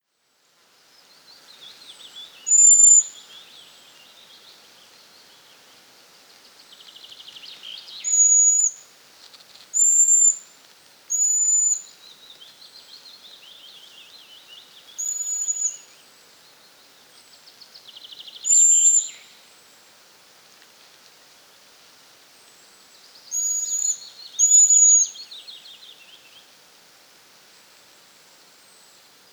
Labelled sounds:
Eurasian Pygmy Owl (Glaucidium passerinum)
- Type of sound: begging call
- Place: Korvbo, Falun Municipality, Dalarnas län, Sweden
- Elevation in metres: 140
- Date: 2020-06-30 11:30